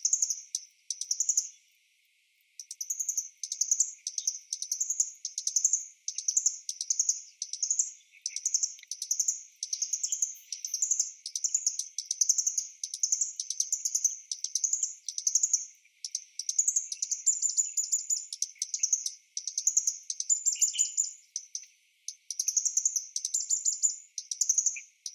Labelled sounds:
Fire-breasted Flowerpecker (Dicaeum ignipectus)
- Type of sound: song